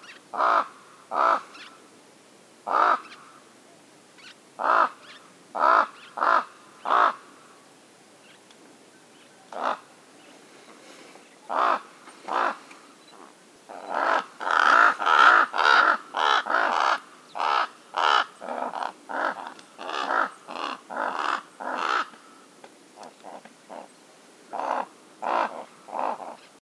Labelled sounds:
Northern Raven (Corvus corax)
- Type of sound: call